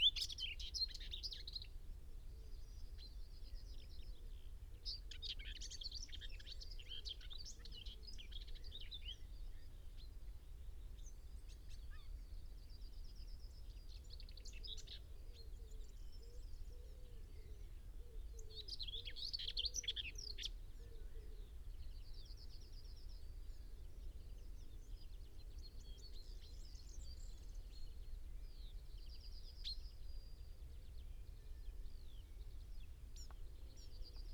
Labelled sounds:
Common Whitethroat (Curruca communis)
- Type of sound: song